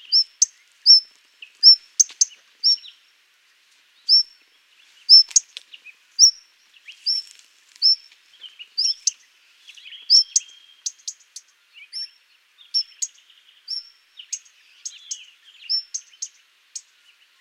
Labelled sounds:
Blue-fronted Redstart (Phoenicurus frontalis)
- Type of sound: call